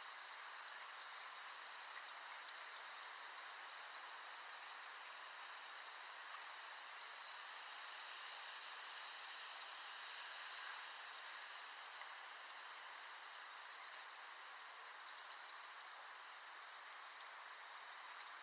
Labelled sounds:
Long-tailed Tit (Aegithalos caudatus)
- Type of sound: flight call